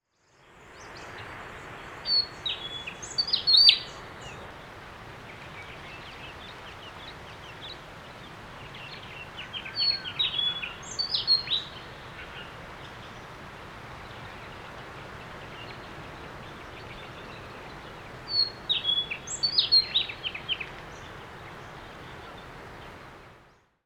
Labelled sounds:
Western Bristlebird (Dasyornis longirostris)
- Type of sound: song
- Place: Arpenteur Nature Reserve, Cheynes Beach, Western Australia, Australia
- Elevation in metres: 30
- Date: 2017-07-27 08:00